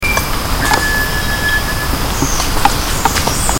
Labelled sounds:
Black Solitaire (Entomodestes coracinus)
- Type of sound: single song
- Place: Mashpi Reserve turnoff, 9km past La Delicia, Pichincha, Ecuador
- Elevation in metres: 1350
- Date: 2009-12-10 9:00